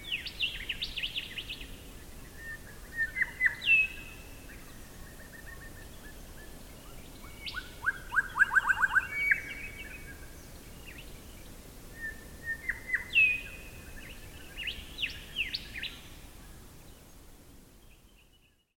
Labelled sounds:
Grey Shrikethrush (Colluricincla harmonica)
- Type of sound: dawn song